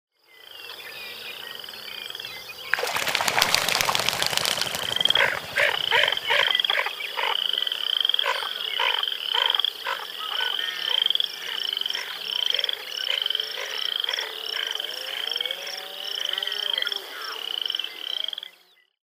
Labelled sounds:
Lesser Scaup (Aythya affinis)
- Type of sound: flight call
- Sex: female
- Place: Bowdoin National Wildlife Refuge, Phillips Co., Montana, United States
- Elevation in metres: 700
- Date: 2015-06-03 22:18
- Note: male female pair take flight, presumed female calls